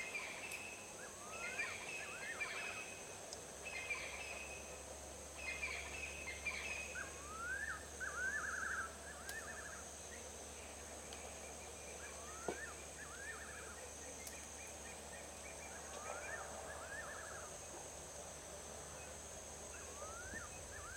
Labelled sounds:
Fiery-necked Nightjar (Caprimulgus pectoralis)
- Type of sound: song